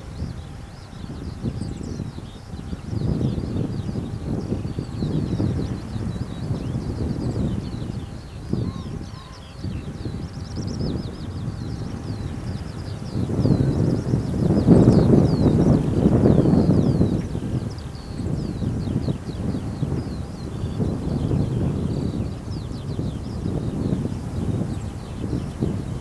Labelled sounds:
Eurasian Skylark (Alauda arvensis)
- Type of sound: song